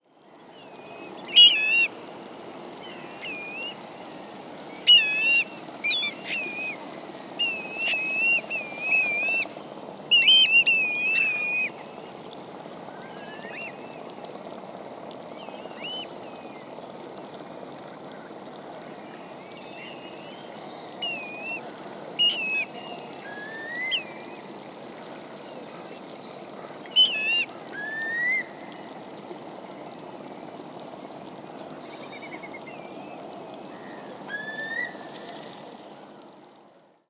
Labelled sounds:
Grey Plover (Pluvialis squatarola)
- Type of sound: call
- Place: Praia de Mañóns, Boiro, Galicia, Spain
- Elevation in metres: 0
- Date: 2023-12-02 10:30